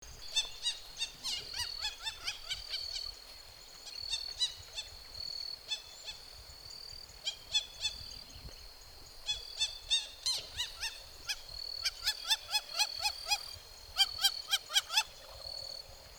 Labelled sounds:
Wattled Jacana (Jacana jacana)
- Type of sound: call
- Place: Eunápolis, Bahia, Brazil
- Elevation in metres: 200
- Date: 2013-08-17 06:30